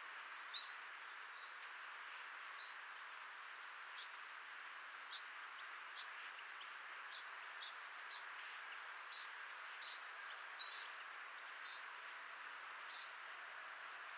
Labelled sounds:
Common Cuckoo (Cuculus canorus)
- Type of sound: begging call